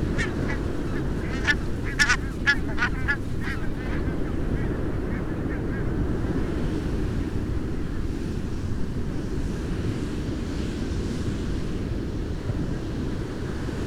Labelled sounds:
Barnacle Goose (Branta leucopsis)
- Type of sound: flight call